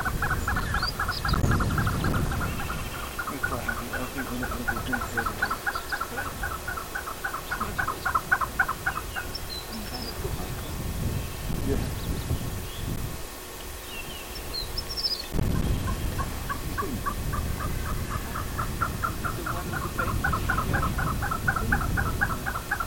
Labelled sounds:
Przevalski's Partridge (Alectoris magna)
- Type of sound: song